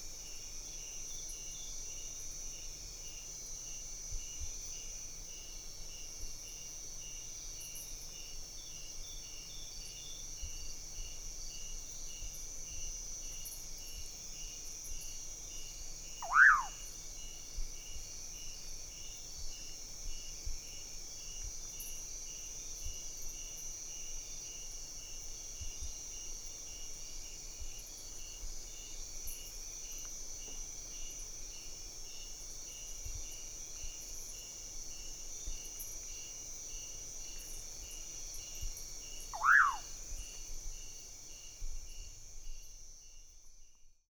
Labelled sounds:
Pauraque (Nyctidromus albicollis)
- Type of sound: song